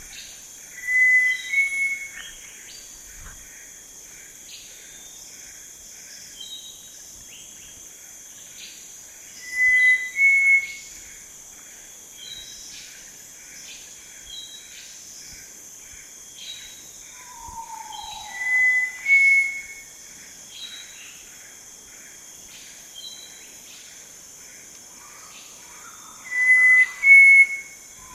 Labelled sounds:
Bornean Wren-Babbler (Ptilocichla leucogrammica)
- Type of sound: song
- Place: Danum Valley Field Centre, Danum Valley, Sabah, Borneo, Malaysia
- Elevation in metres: 160
- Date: 2015-08-21 09:00